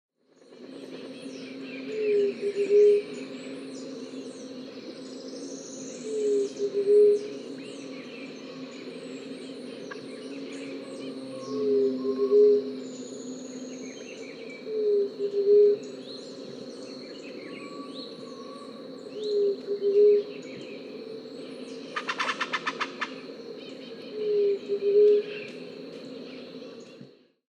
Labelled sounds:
Yungas Dove (Leptotila megalura)
- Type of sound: song
- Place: Calilegua NP, Jujuy, Argentina
- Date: 2013-10-20 07:00